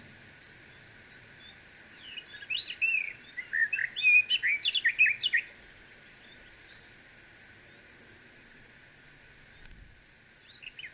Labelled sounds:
Garden Warbler (Sylvia borin)
- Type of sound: song